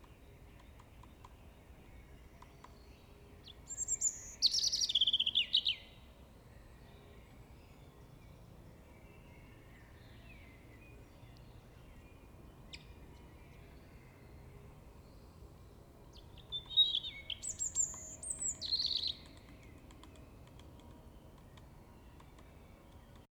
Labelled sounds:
European Robin (Erithacus rubecula)
- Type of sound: song